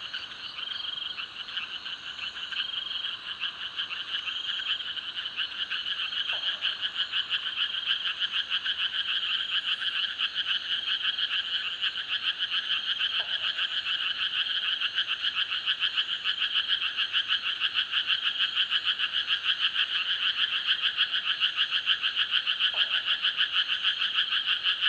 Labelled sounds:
Broad-palmed Frog (Litoria latopalmata)
- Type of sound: advertisement call